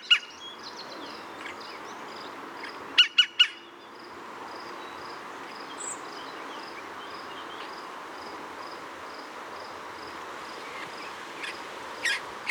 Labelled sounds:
European Green Woodpecker (Picus viridis)
- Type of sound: call